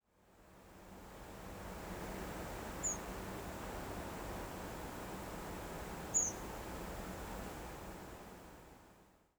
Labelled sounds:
Olive-backed Pipit (Anthus hodgsoni)
- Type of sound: call, flight call, nocturnal flight call
- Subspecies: hodgsoni
- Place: Tianlin Community, Shanghai, China
- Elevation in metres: 10
- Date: 2023-05-14 01:09